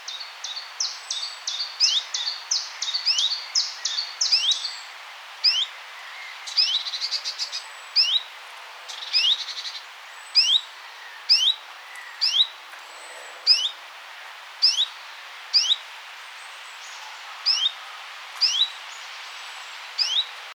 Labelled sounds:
Common Chiffchaff (Phylloscopus collybita)